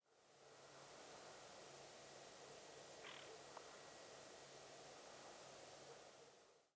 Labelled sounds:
Baillon's Crake (Zapornia pusilla)
- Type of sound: nocturnal flight call
- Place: Sukaity, Karmana tumani, Navoiy viloyati, Uzbekistan
- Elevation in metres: 320
- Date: 2021-04-05 00:47